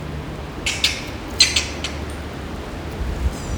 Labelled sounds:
Green Heron (Butorides virescens)
- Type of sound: call
- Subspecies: virescens
- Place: Loop Road, Big Cypress National Preserve, Florida, United States
- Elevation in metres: 0
- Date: 2022-01-17 12:00